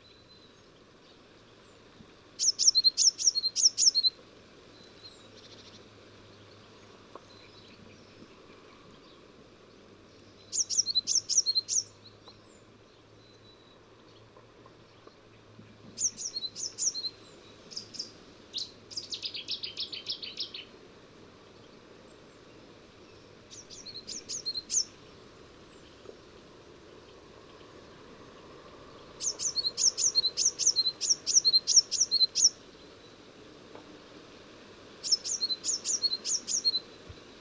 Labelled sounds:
Great Tit (Parus major)